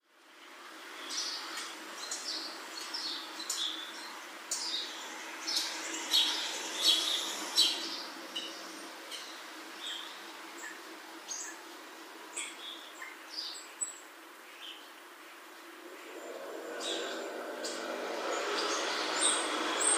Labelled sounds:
Common Starling (Sturnus vulgaris)
- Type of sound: call, song
- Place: Villeurbanne, Rhône, Auvergne-Rhône-Alpes, France
- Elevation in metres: 180
- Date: 2016-09-28 10:00
- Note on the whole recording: Recorded using mobile phone in AAC format and converted to MP3 using Audacity for editing. Highpass filter 300 hz. Recorded in courtyard with two trees. One of the trees in the courtyard has a hole which two or more starlings seem to be using as a nest/home during the 2016-2017 winter period